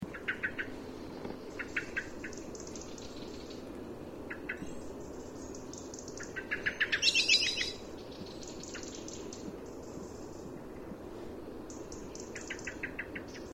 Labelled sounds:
Common Blackbird (Turdus merula)
- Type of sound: alarm call, call
- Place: Els Plans, Can Jorba, Anoia, Catalunya, Spain
- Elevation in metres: 480
- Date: 2012-12-22 17:48